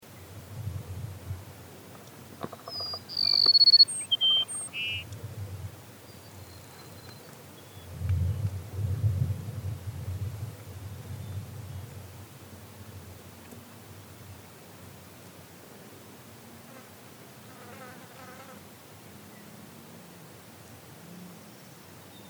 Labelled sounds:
Cassin's Sparrow (Peucaea cassinii)
- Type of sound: song
- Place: Comanche National Grassland (near Pritchett), Baca County, Colorado, United States
- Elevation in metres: 1500
- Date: 2013-05-26 09:06
- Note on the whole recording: Interesting song types, sometimes with loose trills either at beginning or at end of typical song. Noise filtered below 100 Hz and signal amplified. Habitat is semi-arid grassland and scrub